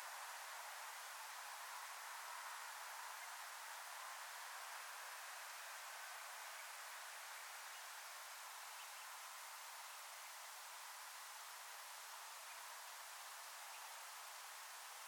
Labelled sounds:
Eurasian Wigeon (Mareca penelope)
- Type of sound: nocturnal flight call
- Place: Hov, Uppsala, Uppsala län, Sweden
- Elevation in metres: 30
- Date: 2023-04-11 21:15
- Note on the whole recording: Long distance call. Wader like